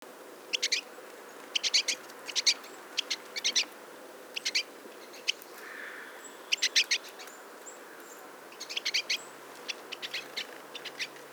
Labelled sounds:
Pine Siskin (Spinus pinus)
- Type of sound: call
- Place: Harrington Beach State Park, Wisconsin, United States
- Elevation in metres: 189
- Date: 2010-02-14 08:00